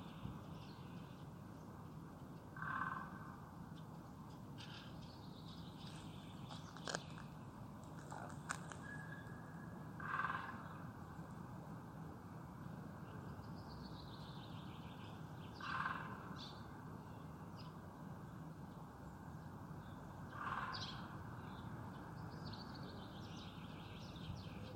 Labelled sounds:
Great Spotted Woodpecker (Dendrocopos major)
- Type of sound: drumming